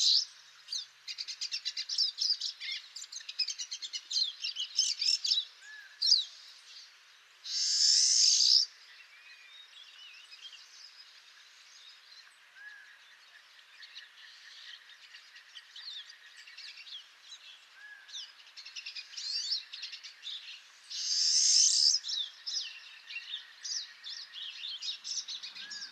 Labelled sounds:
Pine Siskin (Spinus pinus)